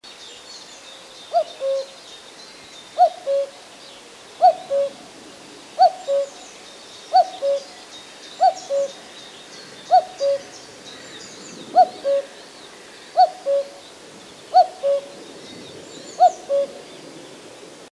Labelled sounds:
Common Cuckoo (Cuculus canorus)
- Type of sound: song
- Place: Fallow land along "Niederneuendorfer Kanal", Germany
- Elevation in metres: 30
- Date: 2020-05-04 17:02